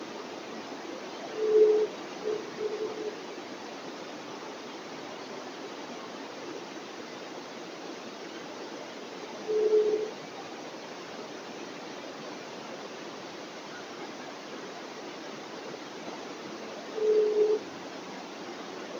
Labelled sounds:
White-tipped Dove (Leptotila verreauxi)
- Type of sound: song
- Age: adult
- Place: Frontera Audubon Society (near Weslaco), Hidalgo County, Texas, United States
- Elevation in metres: 30
- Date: 2024-03-30 14:00